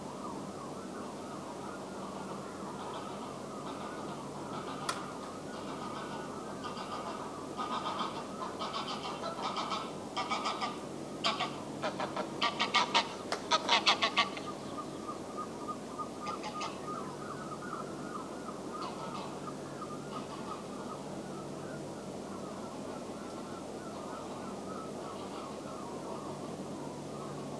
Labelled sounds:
Greylag Goose (Anser anser)
- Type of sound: call, flight call, nocturnal flight call
- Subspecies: anser
- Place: Knott End-on-Sea, Fylde, Lancashire, England, United Kingdom
- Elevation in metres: 0
- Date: 2019-02-28 01:06